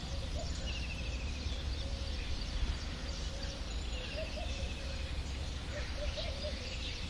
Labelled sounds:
Laughing Dove (Spilopelia senegalensis)
- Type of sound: song
- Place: Hula Valley Nature Preserve, HaZafon, Israel
- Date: 2011-04-18 8:25